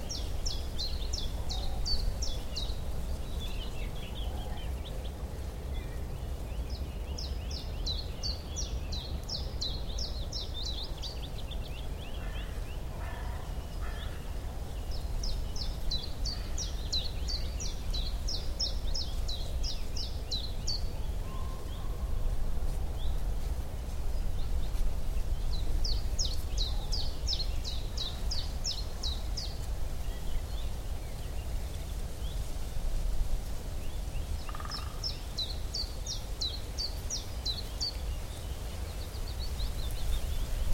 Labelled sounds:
Common Chiffchaff (Phylloscopus collybita)
- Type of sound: song